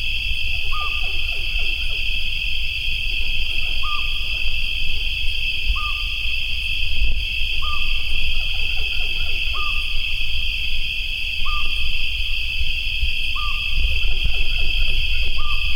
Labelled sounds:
Northern Pygmy Owl (Glaucidium californicum)
- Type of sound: call